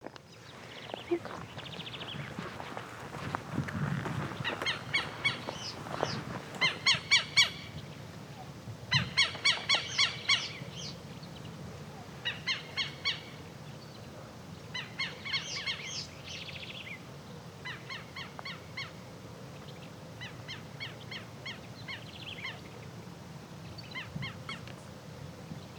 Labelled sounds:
Southern Lapwing (Vanellus chilensis)
- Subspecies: lampronotus
- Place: Rio João Mendes, Niterói, Rio de Janeiro, Brazil
- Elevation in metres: 0
- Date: 2021-07-21 09:17